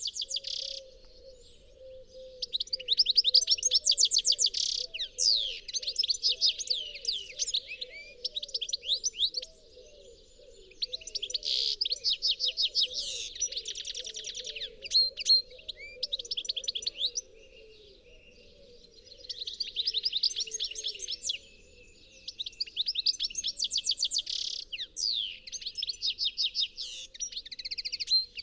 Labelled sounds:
European Goldfinch (Carduelis carduelis)
- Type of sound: song
- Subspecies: carduelis
- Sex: male
- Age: adult
- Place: Ryedale District (near Helperthorpe), North Yorkshire, England, United Kingdom
- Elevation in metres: 80
- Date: 2023-05-20 06:09
- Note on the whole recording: Goldfinch song ... not edited ... background noise